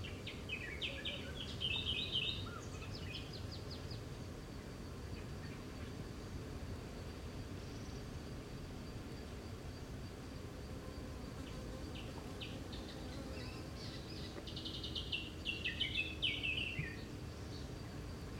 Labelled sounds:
Moustached Grass Warbler (Melocichla mentalis)
- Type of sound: song